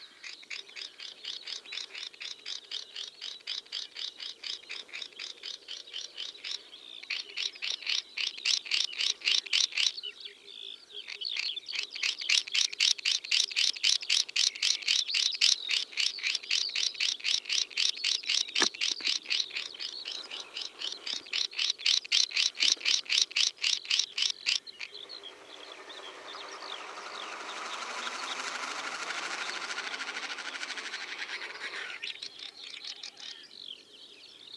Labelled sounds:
Swinhoe's Snipe (Gallinago megala)
- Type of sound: song
- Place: Kabansky District, Buryatiya Republits, Russian Federation
- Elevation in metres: 460
- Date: 2019-06-22 05:00